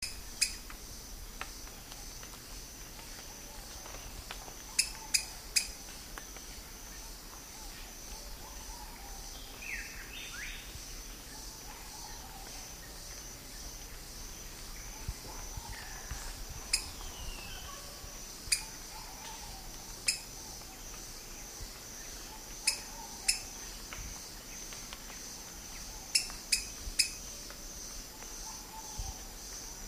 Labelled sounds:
Helmeted Pygmy Tyrant (Lophotriccus galeatus)
- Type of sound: call
- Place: Matraca trail, Inirida, Guainia, Colombia
- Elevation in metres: 100
- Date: 2014-02-04 07:30